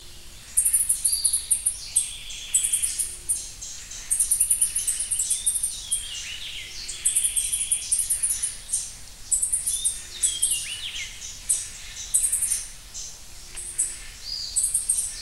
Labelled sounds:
Common Bush Tanager (Chlorospingus flavopectus)
- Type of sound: call
- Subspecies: dwighti
- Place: Lagos de Montebello, Chiapas, Mexico
- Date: 2003-04-12 08:30
- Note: ID certainty 100%. (Archiv. tape 164 side B track 32 seq. C)